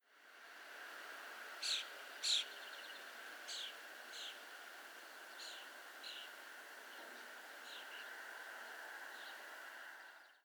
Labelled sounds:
Common Starling (Sturnus vulgaris)
- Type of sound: flight call
- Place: Tychy Hetmańska (near Tychy), Tychy, śląskie, Poland
- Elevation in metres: 260
- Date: 2020-06-22 06:12